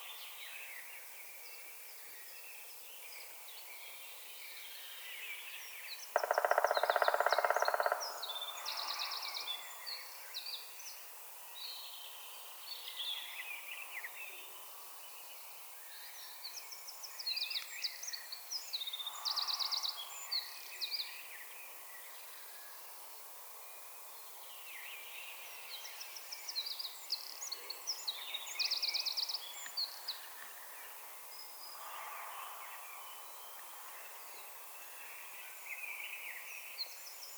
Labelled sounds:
Black Woodpecker (Dryocopus martius)
- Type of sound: drumming